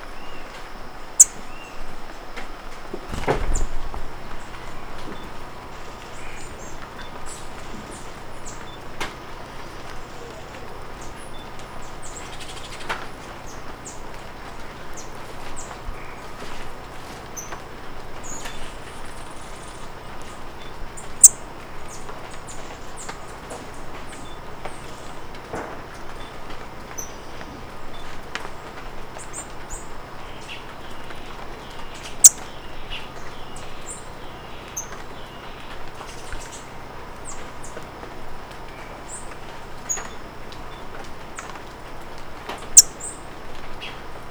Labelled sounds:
Flame-faced Tanager (Tangara parzudakii)
- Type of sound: call
- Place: Amagusa Reserve Pichincha, Ecuador
- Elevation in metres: 1300
- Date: 2023-11-17 08:41